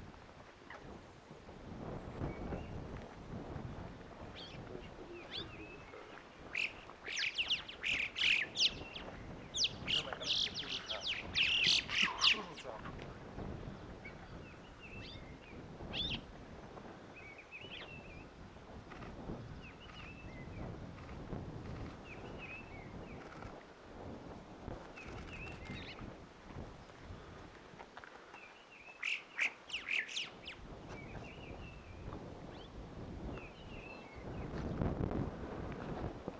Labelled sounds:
Mistle Thrush (Turdus viscivorus)
- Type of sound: song